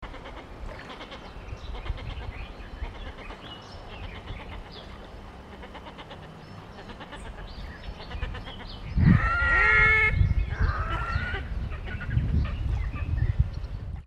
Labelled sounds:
Red-necked Grebe (Podiceps grisegena)
- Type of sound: call, song
- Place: Tiuruniemi, Lappeenranta, South Karelia, Finland
- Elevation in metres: 80
- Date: 2015-06-08 08:45